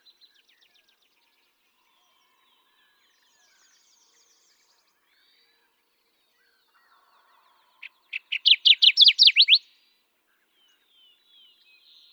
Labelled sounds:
Kirtland's Warbler (Setophaga kirtlandii)
- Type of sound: song